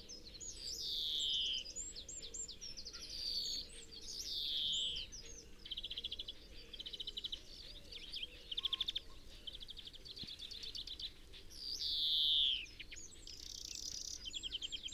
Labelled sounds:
European Greenfinch (Chloris chloris)